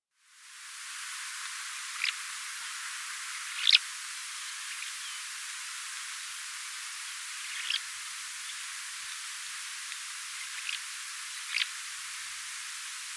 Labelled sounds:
Andean Swallow (Orochelidon andecola)
- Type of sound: call
- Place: Chivay area, Peru
- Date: 2009-08-04 15:00
- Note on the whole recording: ID certainty 100%. (Archiv. tape 548 side A track 75 seq. A)